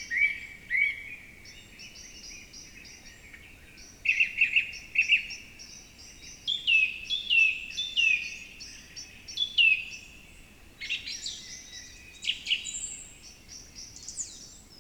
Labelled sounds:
Song Thrush (Turdus philomelos)
- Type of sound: song